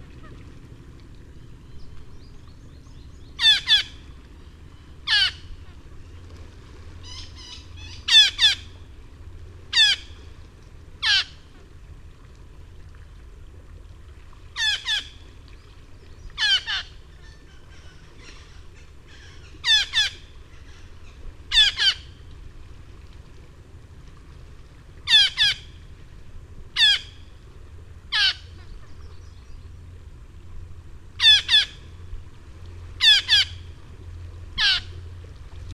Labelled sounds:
Red-breasted Parakeet (Psittacula alexandri)
- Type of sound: call